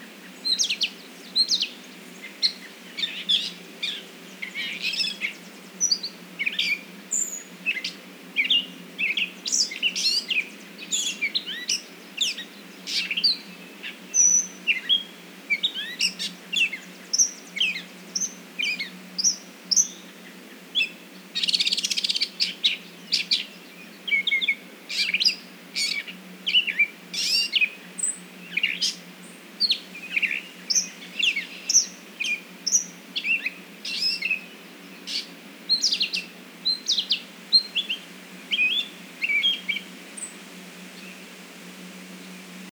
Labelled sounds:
Grey Catbird (Dumetella carolinensis)
- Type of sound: song